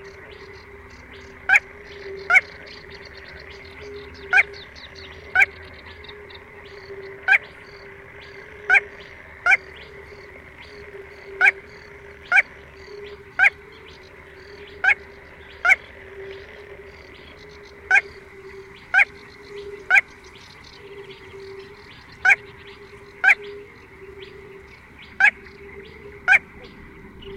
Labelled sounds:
Little Crake (Zapornia parva)
- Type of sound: call